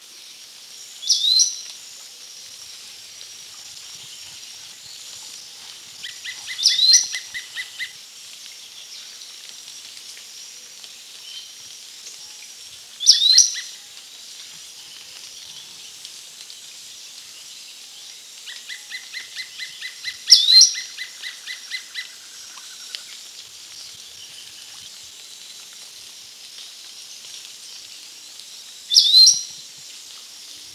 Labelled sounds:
Forest Elaenia (Myiopagis gaimardii)
- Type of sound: call
- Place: Quebrada Madrigal, Cambao, Cundinamarca, Colombia
- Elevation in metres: 220
- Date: 2022-08-06 05:41
- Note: DCB 852-10b